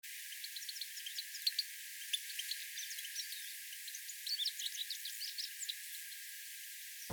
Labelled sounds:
European Goldfinch (Carduelis carduelis)
- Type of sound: call, flight call, song
- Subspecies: paropanisi
- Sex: female, male
- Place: Zhualy District, Jambyl Province, Kazakhstan
- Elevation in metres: 2100
- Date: 2014-05-14 05:00